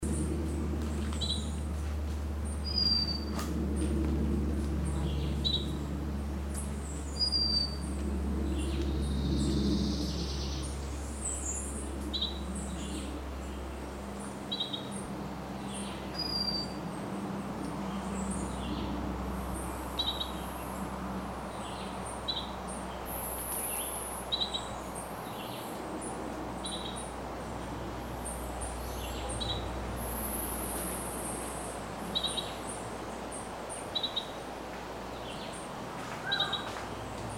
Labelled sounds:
Antillean Euphonia (Chlorophonia musica)
- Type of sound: call
- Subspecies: sclateri
- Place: Cambelache Forest, Puerto Rico
- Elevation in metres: 25
- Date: 2009-03-29 10:56